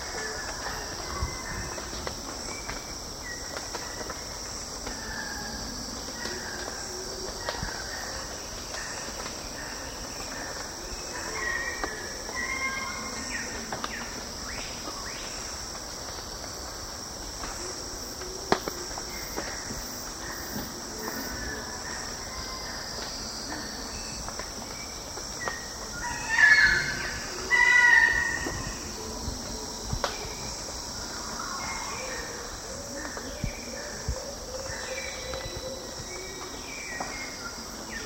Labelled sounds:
New Guinea Scrubfowl (Megapodius decollatus)
- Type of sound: song